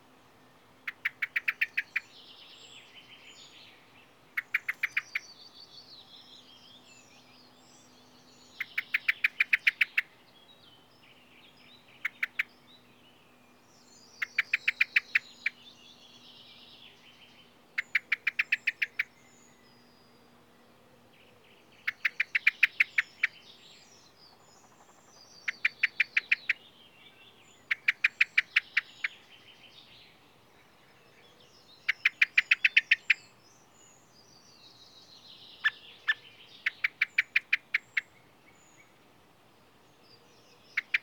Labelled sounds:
Common Blackbird (Turdus merula)
- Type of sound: alarm call
- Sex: male
- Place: Träskmyr, Gotland, Sweden
- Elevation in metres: 20
- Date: 2015-05-24 04:05
- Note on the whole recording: A male Blackbird came flying and landed in a low tree close to me, started these calls as soon as he saw me